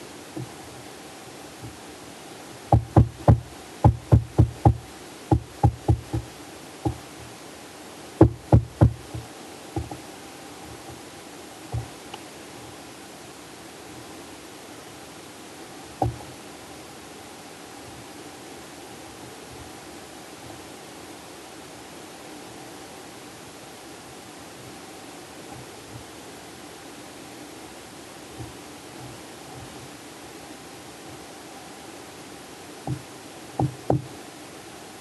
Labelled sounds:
Black Woodpecker (Dryocopus martius)
- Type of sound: drumming